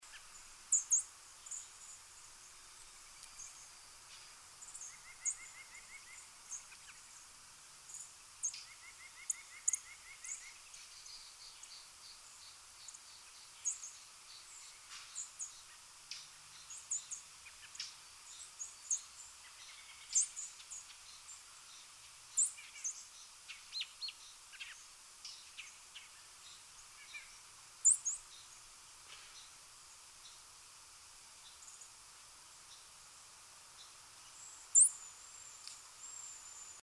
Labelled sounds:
Chipping Sparrow (Spizella passerina)
- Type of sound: flight call
- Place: Lower Moreland (near Huntingdon Valley), Montgomery, Pennsylvania, United States
- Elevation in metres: 40
- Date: 2013-11-08 07:00